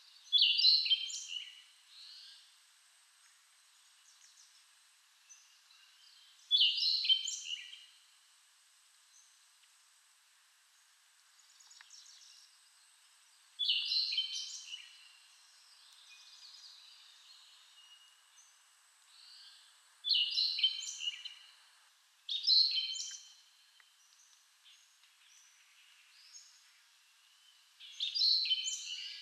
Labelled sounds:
Orange-billed Nightingale-Thrush (Catharus aurantiirostris)
- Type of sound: song